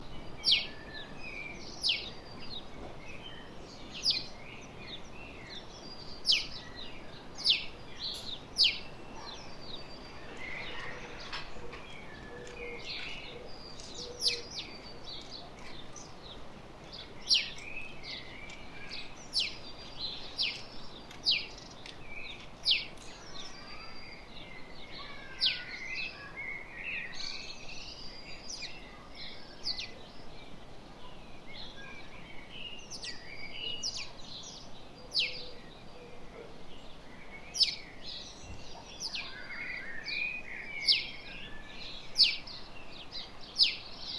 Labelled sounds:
House Sparrow (Passer domesticus)
- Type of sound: song
- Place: Grand Poitiers, Vienne, Nouvelle-Aquitaine, France
- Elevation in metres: 110
- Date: 2020-03-23 17:00